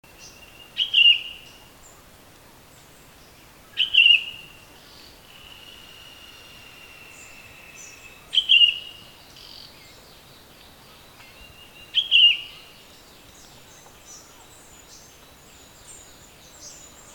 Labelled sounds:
Sooty-headed Bulbul (Pycnonotus aurigaster)
- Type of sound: song
- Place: Sabsadao Station, Thablan National Park, Thailand
- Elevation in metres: 280
- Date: 2014-03-11 08:30
- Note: In low stature secondary forest east of ranger station